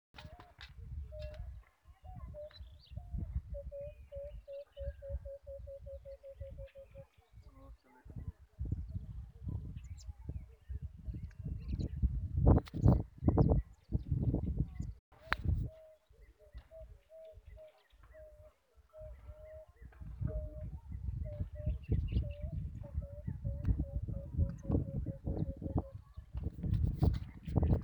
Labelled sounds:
Emerald-spotted Wood Dove (Turtur chalcospilos)
- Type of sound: song
- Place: kwakilusu, oloitoktok, Kenya
- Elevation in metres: 1400
- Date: 2017-11-20 09:06